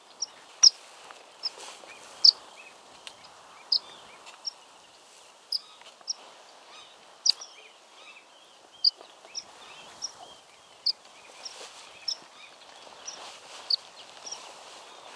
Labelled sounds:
Meadow Pipit (Anthus pratensis)
- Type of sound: alarm call, call
- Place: Flatey Island, Iceland
- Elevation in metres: 0
- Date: 2018-07-17 12:00